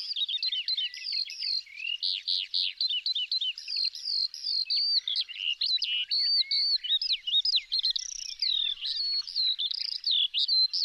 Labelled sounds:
Eurasian Skylark (Alauda arvensis)
- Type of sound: song